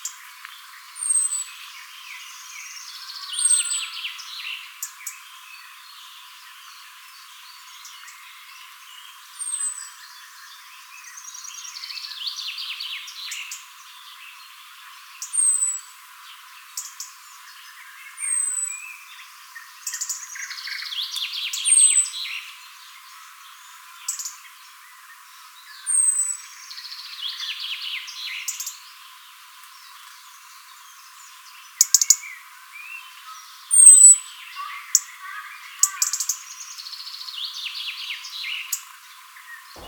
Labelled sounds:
European Robin (Erithacus rubecula)
- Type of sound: alarm call